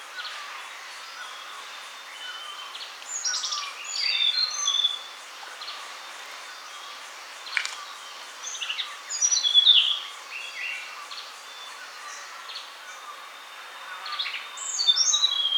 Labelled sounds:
Blue-throated Blue Flycatcher (Cyornis rubeculoides)
- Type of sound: song